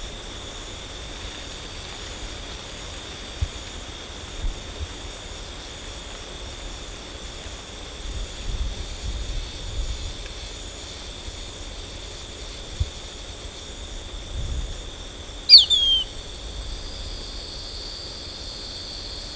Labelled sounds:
Plumbeous Kite (Ictinia plumbea)
- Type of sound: call